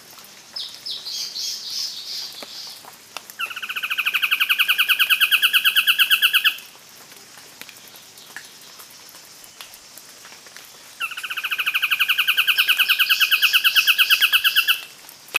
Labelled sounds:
Narino Tapaculo (Scytalopus vicinior)
- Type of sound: song